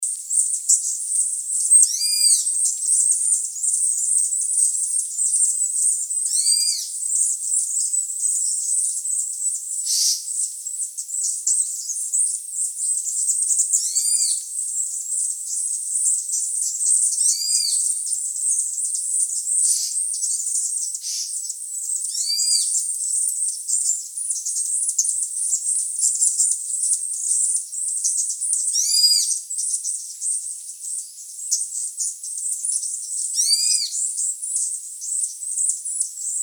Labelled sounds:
Bicolored Flowerpecker (Dicaeum bicolor)
- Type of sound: call
- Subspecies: bicolor
- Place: Near waterfall trail, Samar National Park, Eastern Visayas, Philippines
- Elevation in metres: 190
- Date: 2020-02-21 10:10
- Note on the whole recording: At least five birds in a fruiting fig tree